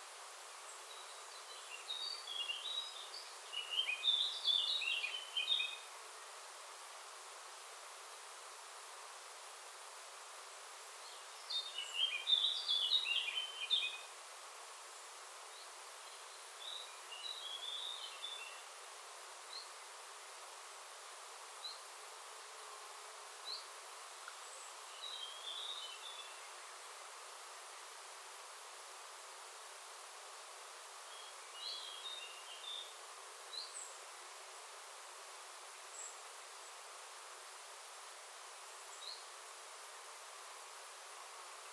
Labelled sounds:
Eurasian Blackcap (Sylvia atricapilla)
- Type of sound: song